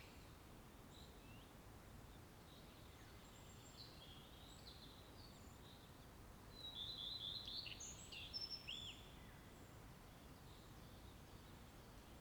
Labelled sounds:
Common Redstart (Phoenicurus phoenicurus)
- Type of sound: song